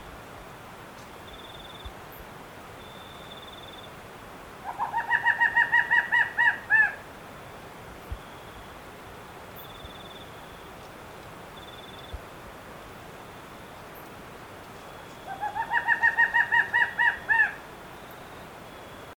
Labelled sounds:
Koepcke's Screech Owl (Megascops koepckeae)
- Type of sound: song